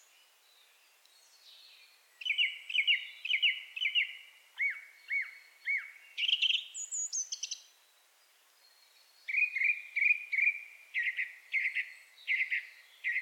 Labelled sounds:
Song Thrush (Turdus philomelos)
- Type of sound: song